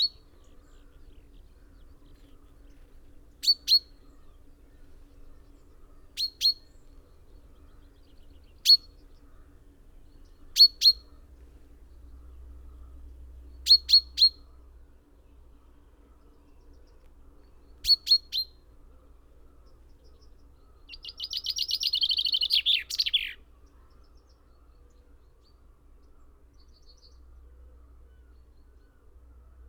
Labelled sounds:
Common Chaffinch (Fringilla coelebs)
- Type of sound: call, song
- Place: Ryedale District (near Helperthorpe), North Yorkshire, England, United Kingdom
- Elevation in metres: 80
- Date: 2018-02-23 06:22